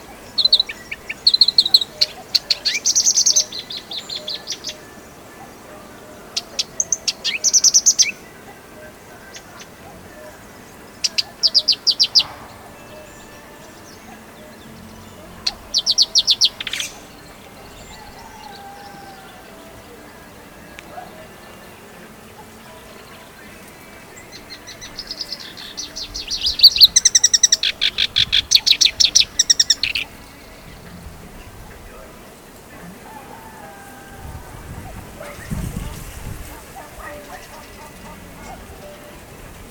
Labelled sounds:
Black-browed Reed Warbler (Acrocephalus bistrigiceps)
- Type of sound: song